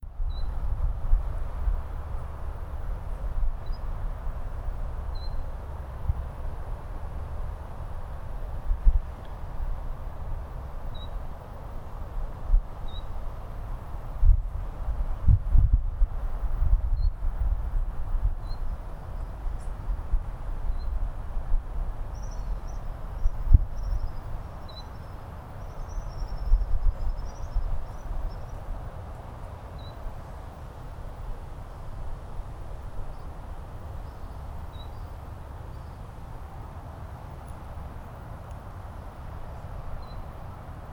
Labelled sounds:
Killdeer (Charadrius vociferus)
- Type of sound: song
- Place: Lago Gatun Spillway, Colon, Panama
- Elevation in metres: 10
- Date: 2017-12-30 12:03
- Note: Killdeer was on large rocks about 300 m below the bridge below the spillway. Bird was about 200 m from me, so the recording isn't very good; however, I chose to upload it because this is the first XC recording for this species in Costa Rica, Panama, or Colombia